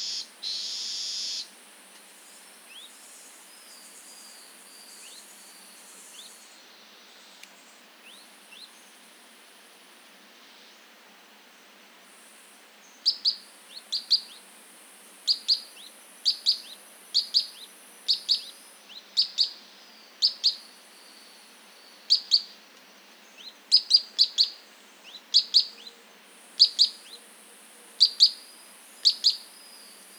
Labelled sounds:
Scaled Antbird (Drymophila squamata)